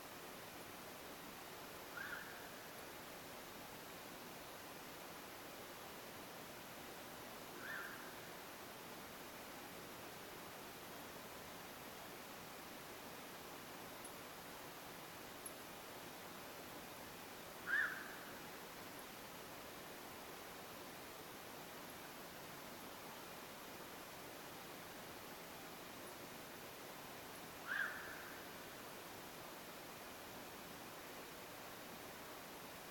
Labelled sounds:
Black-crowned Night Heron (Nycticorax nycticorax)
- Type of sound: nocturnal flight call